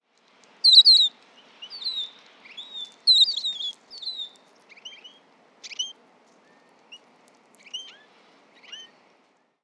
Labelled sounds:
Pine Grosbeak (Pinicola enucleator)
- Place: Blågrundsudden, Umeå, Västerbottens län, Sweden
- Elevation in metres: 0
- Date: 2021-12-21 11:30